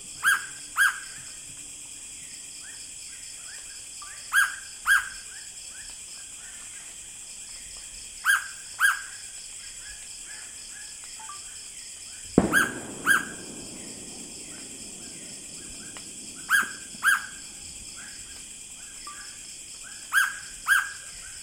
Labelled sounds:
Hooded Pitta (Pitta sordida)
- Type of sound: song